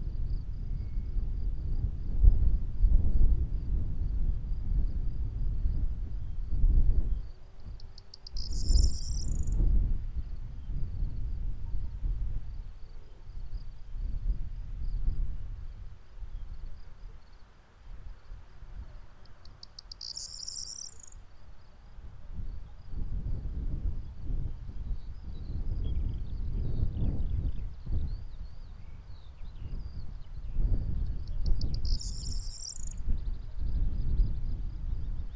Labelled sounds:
Corn Bunting (Emberiza calandra)
- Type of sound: song